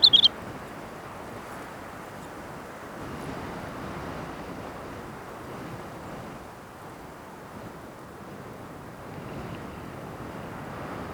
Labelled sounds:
African Desert Warbler (Curruca deserti)